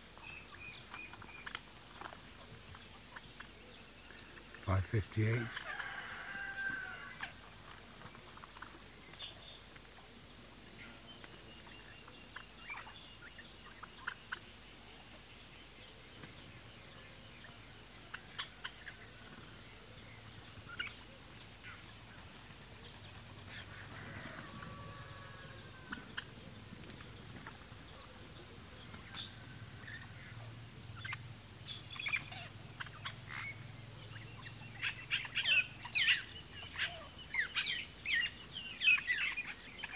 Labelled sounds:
Red-lored Amazon (Amazona autumnalis)
- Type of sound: call